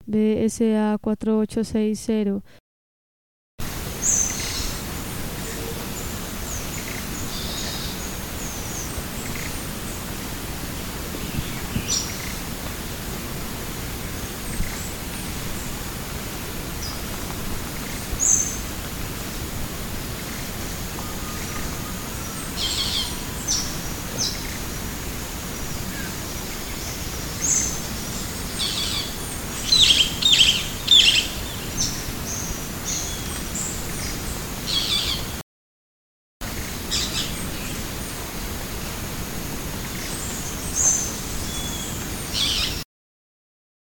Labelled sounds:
Boat-billed Flycatcher (Megarynchus pitangua)